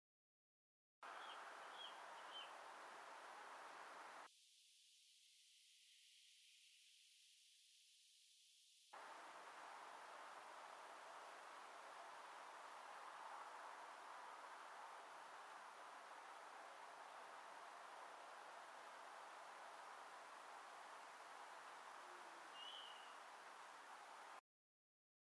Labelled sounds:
Water Rail (Rallus aquaticus)
- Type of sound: nocturnal flight call
- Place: Poznań, Poznań, Wielkopolskie, Poland
- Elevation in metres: 80
- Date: 2020-07-10 02:30